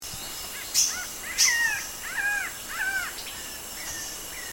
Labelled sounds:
Raffles's Malkoha (Rhinortha chlorophaea)
- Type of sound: call
- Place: Malaysia Sabah; Sepilok, Rainforest Discovery Centre (within 1km), Malaysia
- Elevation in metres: 40
- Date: 2009-11-01